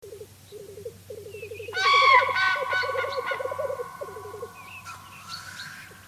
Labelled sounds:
Common Crane (Grus grus)
- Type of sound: call
- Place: Gumbachi Village, Grodna District, Hrodna Province, Belarus
- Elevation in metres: 110
- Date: 2014-04-06